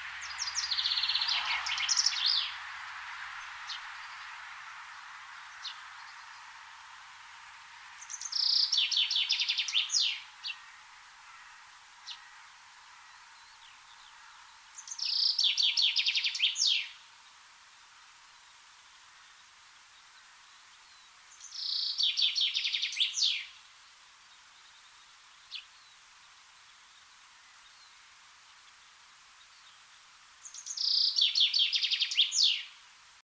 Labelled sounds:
Common Chaffinch (Fringilla coelebs)
- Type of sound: song